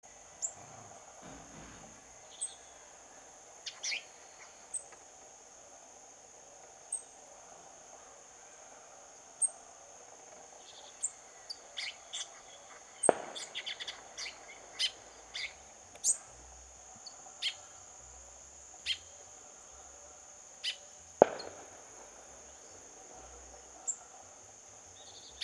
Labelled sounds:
Lemon-rumped Tanager (Ramphocelus icteronotus)
- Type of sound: call
- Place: Libano, Tolima, Colombia
- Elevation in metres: 1600
- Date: 2014-07-06 10:00